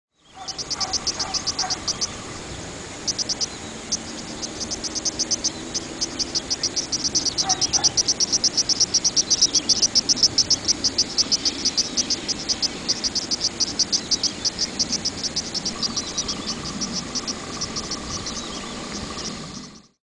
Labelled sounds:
Plain Prinia (Prinia inornata)
- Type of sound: alarm call
- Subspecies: flavirostris
- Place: Qingshui Wetland, Jinshan Township, Taipei County, Taiwan
- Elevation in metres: 5
- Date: 2008-06-25 08:40
- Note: parent's alarm call (with fledgling nearby)